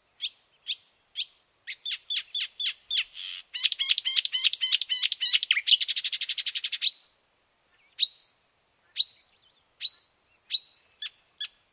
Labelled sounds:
Marsh Warbler (Acrocephalus palustris)